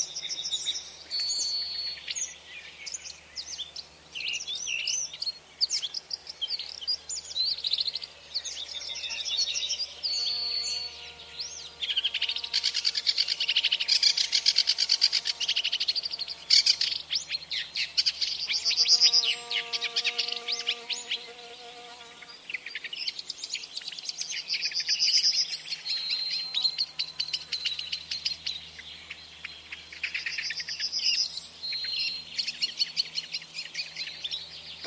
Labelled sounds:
Red-backed Shrike (Lanius collurio)